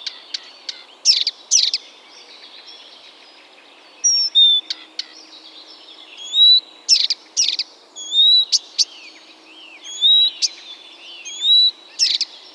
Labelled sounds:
Blyth's Reed Warbler (Acrocephalus dumetorum)
- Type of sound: song